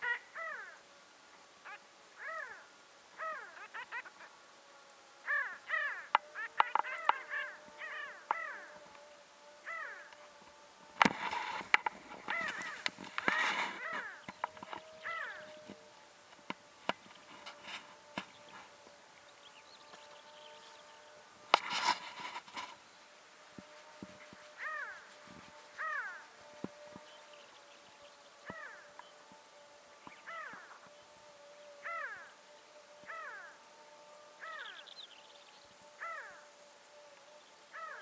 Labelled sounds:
Pin-tailed Sandgrouse (Pterocles alchata)
- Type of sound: flight call